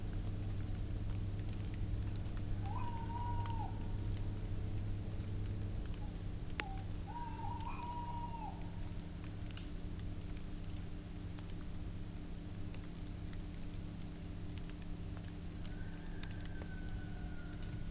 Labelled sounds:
Tawny Owl (Strix aluco)
- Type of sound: call
- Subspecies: aluco
- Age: adult
- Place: Ryedale District, (near Helperthorpe), North Yorkshire, England, United Kingdom
- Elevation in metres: 90
- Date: 2020-11-29 05:01
- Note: Tawny owl call ... dpa 4060s clipped to bag to Zoom F6 ... in crook of tree ... taken from extended recording .. . background noise from active farm ... active central heating ... rain ... moisture dripping from trees